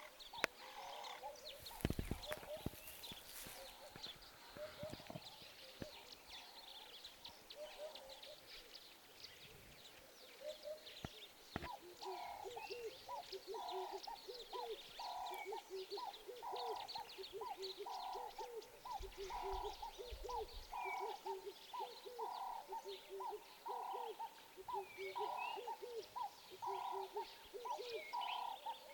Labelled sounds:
Ring-necked Dove (Streptopelia capicola)
- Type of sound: call